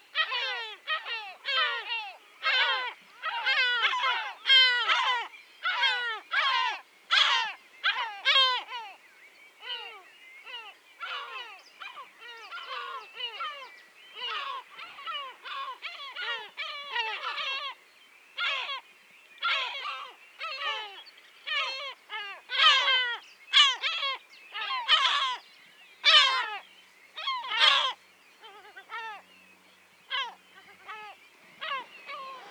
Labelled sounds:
Yellow-legged Gull (Larus michahellis)